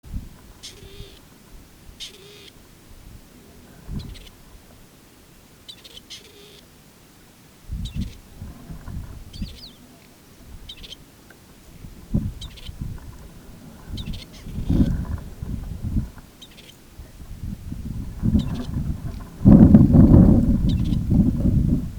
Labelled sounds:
Grey Partridge (Perdix perdix)
- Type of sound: call, song
- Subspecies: lucida
- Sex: female, male
- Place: Apanasenkovskiy rayon, Stavropolskiy kray, Russian Federation
- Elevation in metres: 10
- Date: 2017-04-16 03:00